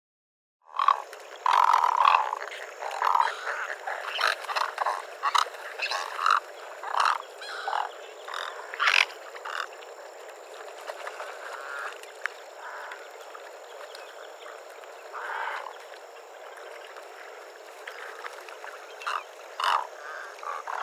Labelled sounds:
Great Egret (Ardea alba)
- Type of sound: call
- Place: Viera Wetlands, Florida, United States
- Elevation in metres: 10
- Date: 2013-11-19 08:41
- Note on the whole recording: A large collection of wading birds gathered at what remains of the temporarily drained sewage pond to feed on the concentrated fish. Great Egrets were by far the noisiest in the crowded feeding flock. The calling came from more than a few of the dozen Great Egrets present. They called a lot in often somewhat aggressive interactions with neighboring Great Egrets. Wood Stork bill snaps on recording